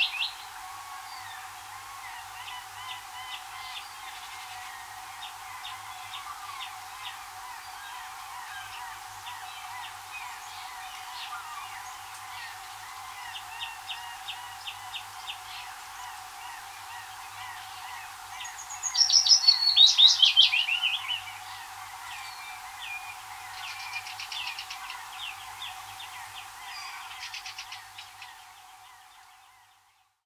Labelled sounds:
Willow Warbler (Phylloscopus trochilus)
- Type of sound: song